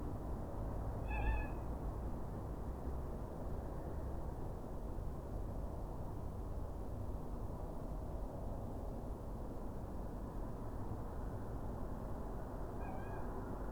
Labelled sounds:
Eurasian Coot (Fulica atra)
- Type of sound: nocturnal flight call
- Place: Great Britain (near Huddersfield), West Yorkshire, England, United Kingdom
- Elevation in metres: 150
- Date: 2021-02-10 23:30